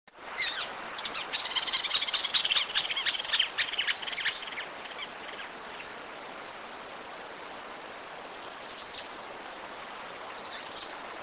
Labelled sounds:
Suiriri Flycatcher (Suiriri suiriri)
- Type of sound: song
- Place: Guarani de Goiás, State of Goiás, Brazil
- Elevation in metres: 735
- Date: 2014-08-16 09:15